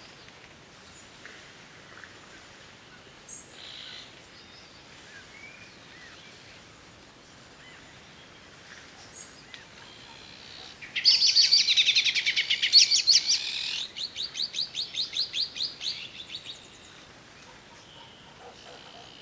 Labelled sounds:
Iberian Magpie (Cyanopica cooki)